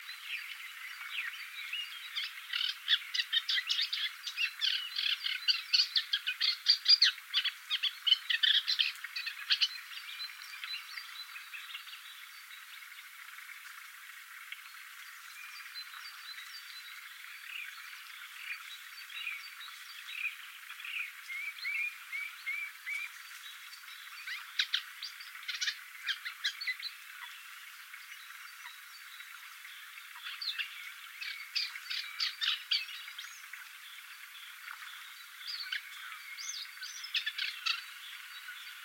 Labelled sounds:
Moustached Warbler (Acrocephalus melanopogon)
- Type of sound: song
- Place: Niederriedstausee, Bern, Switzerland
- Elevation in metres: 460
- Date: 2017-03-03 16:45
- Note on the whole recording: Same bird as XC356390. This ind. wintered here in a narrow reedbed along a lake and seemed to hold a small territory. It was mostly very difficult to see, and always foraged very low down, singing a couple strophes each day, not responding to playback. Extremely rare and sporadic breeder in Switzerland and rare vagrant